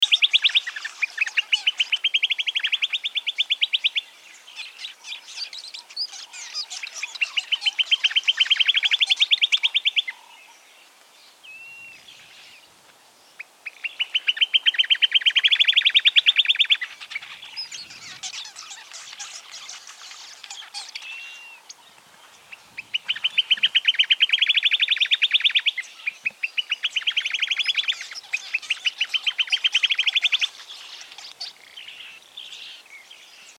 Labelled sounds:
Banded Parisoma (Curruca boehmi)
- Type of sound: song
- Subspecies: boehmi
- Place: Tarangire National Park, Tanzania
- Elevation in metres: 1200
- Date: 2017-10-29 11:10